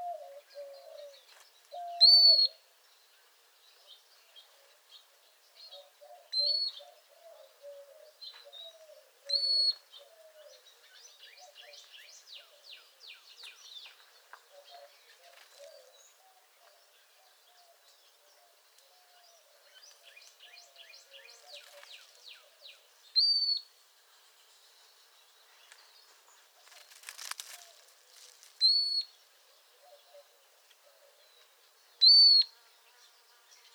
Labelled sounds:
Northern Beardless Tyrannulet (Camptostoma imberbe)